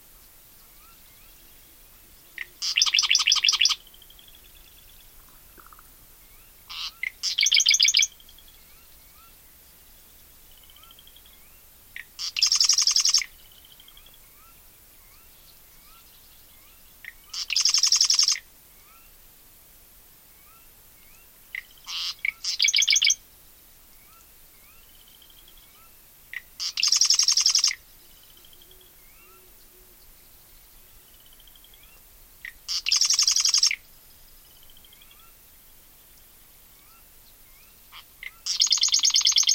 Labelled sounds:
Marsh Wren (Cistothorus palustris)
- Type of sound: song